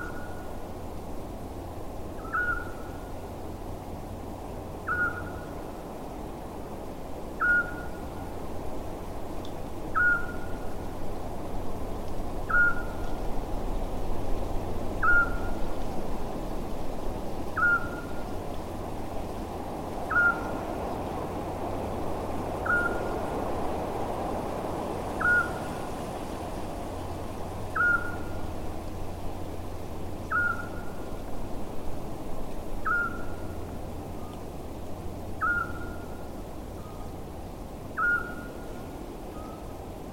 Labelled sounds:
Eurasian Scops Owl (Otus scops)
- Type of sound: song